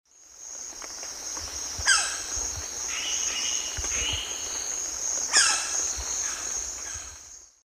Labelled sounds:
Black-necked Red Cotinga (Phoenicircus nigricollis)
- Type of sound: call, males
- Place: Orellana: 'Yuturi Lodge', s-bank Río Napo, Ecuador
- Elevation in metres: 220
- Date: 1995-06-04